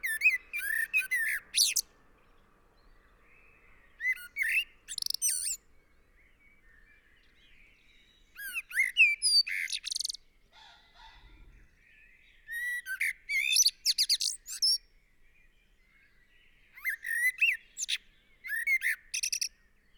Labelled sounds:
Common Blackbird (Turdus merula)
- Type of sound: song
- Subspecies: merula
- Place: Ryedale District (near Helperthorpe), North Yorkshire, England, United Kingdom
- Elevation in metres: 80
- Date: 2018-04-09 04:31